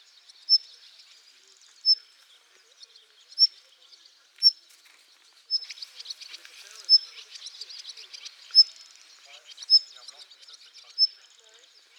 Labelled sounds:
Daurian Redstart (Phoenicurus auroreus)
- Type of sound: alarm call, call
- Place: Road to Teplie Ozera, Irkutsk Oblast, Russian Federation
- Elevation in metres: 480
- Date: 2019-06-20 05:00